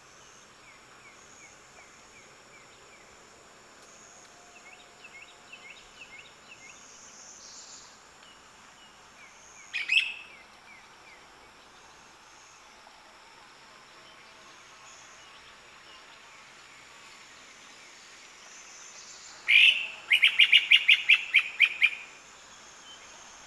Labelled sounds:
Great Crested Flycatcher (Myiarchus crinitus)
- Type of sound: call